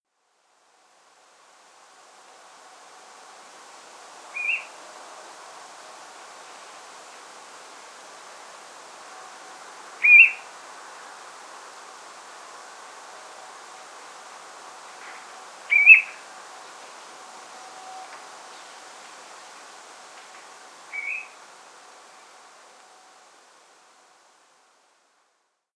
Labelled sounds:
Common Ringed Plover (Charadrius hiaticula)
- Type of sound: call, flight call, nocturnal flight call
- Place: Arnhem, Arnhem, Gelderland, Netherlands
- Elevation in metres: 10
- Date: 2019-05-09 04:08